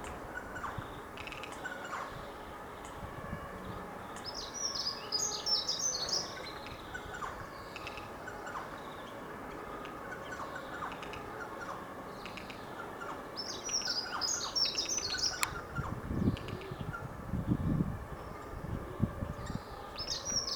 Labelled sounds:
Eurasian Jay (Garrulus glandarius)
- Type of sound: song